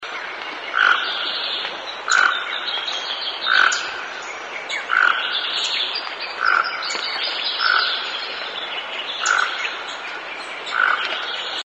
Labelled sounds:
Toco Toucan (Ramphastos toco)
- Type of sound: call
- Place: Tariquia, El Cajón, Tarija, Bolivia
- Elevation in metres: 725
- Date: 2004-12-08 6:57